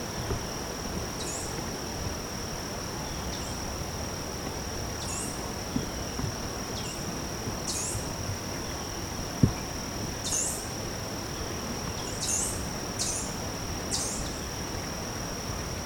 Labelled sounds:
Swallow Tanager (Tersina viridis)
- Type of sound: call
- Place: Parque Provincial Araucaria, San Pedro, Misiones, Argentina
- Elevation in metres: 550
- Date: 2019-03-20 17:30